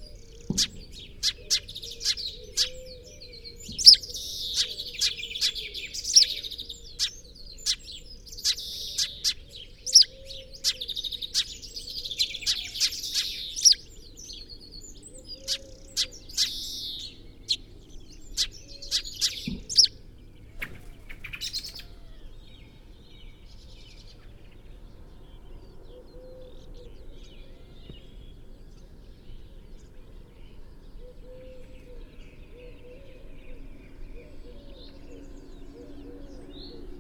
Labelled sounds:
Common Chaffinch (Fringilla coelebs)
- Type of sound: song